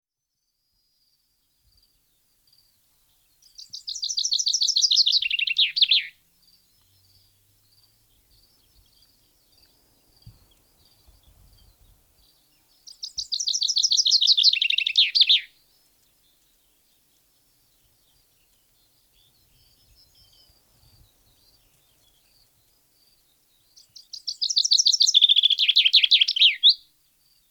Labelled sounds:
Common Chaffinch (Fringilla coelebs)
- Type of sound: song
- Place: Cévennes National Park (near Vebron), Lozère, Languedoc-Roussillon, France
- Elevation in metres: 1100
- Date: 1992-07-14 08:30